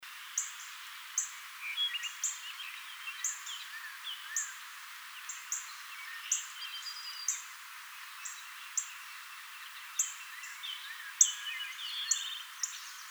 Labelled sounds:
Northern Cardinal (Cardinalis cardinalis)
- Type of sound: call
- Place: Paint Creek Trail--Adams to Kern, Oakland County, Michigan, United States
- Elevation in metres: 280
- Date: 2016-05-10 08:00